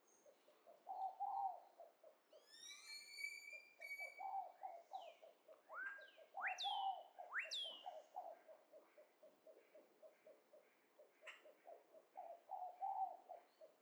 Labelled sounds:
Inca Dove (Columbina inca)
- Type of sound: call